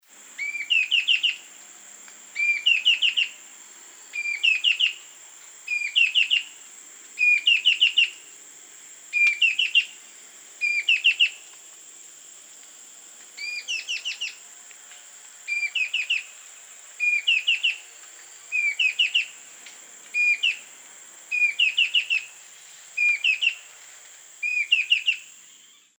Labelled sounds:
Imeri Warbling Antbird (Hypocnemis flavescens)
- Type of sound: call
- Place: São Gabriel da Cachoeira, Amazonas, Brazil
- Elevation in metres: 70
- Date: 1998-12-18 10:37
- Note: Left bank of rio Negro. Secondary growth in cleared terra firme forest